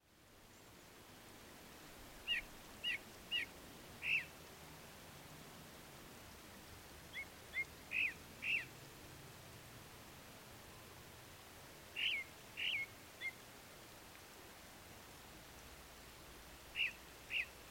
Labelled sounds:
Ring Ouzel (Turdus torquatus)
- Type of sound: song
- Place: Gampel-Bratsch, Leuk, Wallis, Switzerland
- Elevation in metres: 1800
- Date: 2016-05-28 14:00